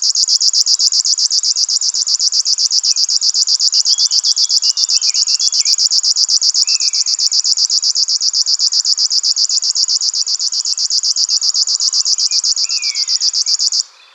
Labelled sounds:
River Warbler (Locustella fluviatilis)
- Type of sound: song